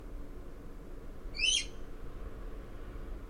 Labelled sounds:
Water Rail (Rallus aquaticus)
- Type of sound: call
- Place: Guernsey, Vale, France
- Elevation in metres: 10
- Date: 2020-11-20 05:30
- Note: Recording site is at the coast on the island of Guernsey. It is an entry point for migrating birds